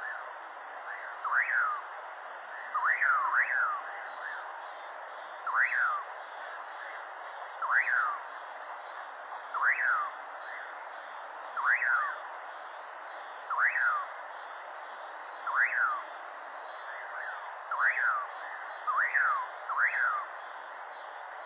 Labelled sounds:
Pauraque (Nyctidromus albicollis)
- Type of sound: song